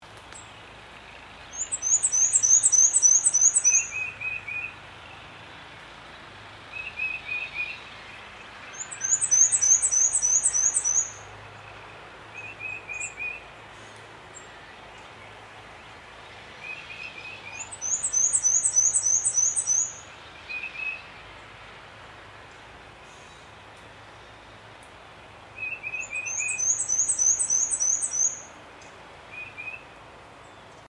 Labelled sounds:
Black-and-white Warbler (Mniotilta varia)
- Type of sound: song
- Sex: male
- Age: adult
- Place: Kingston Plantation, Myrtle Beach, Horry County, South Carolina, United States
- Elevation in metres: 10
- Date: 2023-10-17 09:00
- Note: Singing naturally at first but this recording was made after playback to try to call it away from mower noise. Responding surprisingly vigorously to playback for a migrant warbler, being that they typically ignore playback